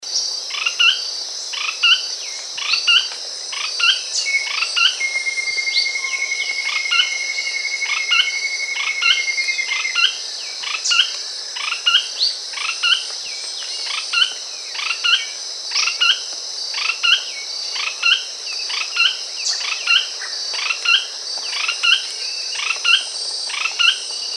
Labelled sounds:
Chestnut-throated Spinetail (Synallaxis cherriei)
- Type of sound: song
- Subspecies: napoensis
- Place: El Para, east of Archidona, Napo, Ecuador
- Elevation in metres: 750
- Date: 2005-12-19 08:00